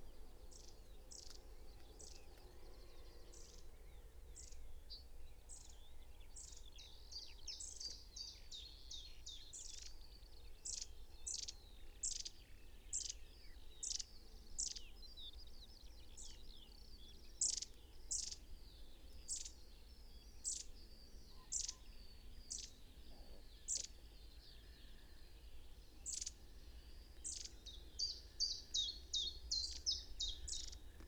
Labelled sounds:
Long-tailed Tit (Aegithalos caudatus)
- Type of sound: call